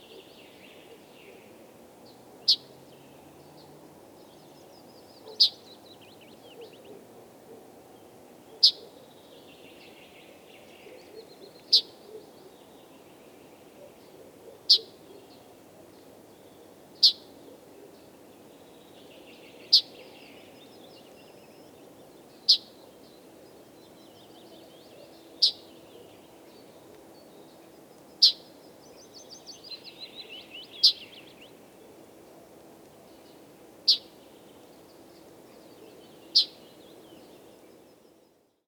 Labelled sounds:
Yellowhammer (Emberiza citrinella)
- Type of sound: call